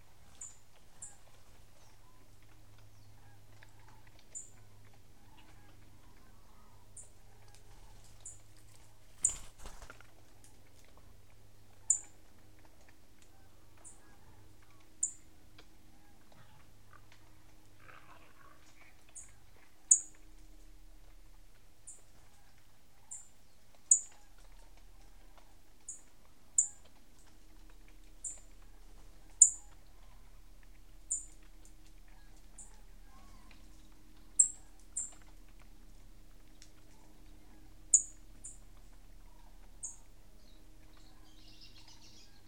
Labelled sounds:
Song Thrush (Turdus philomelos)